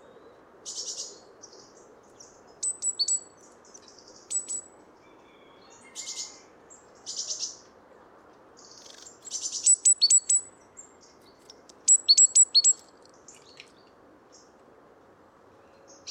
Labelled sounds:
Great Tit (Parus major)
- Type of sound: call